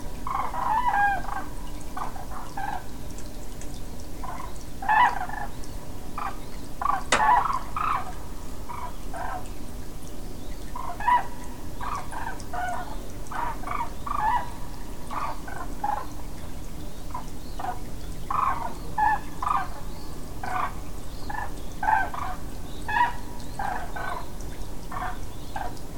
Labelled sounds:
Common Crane (Grus grus)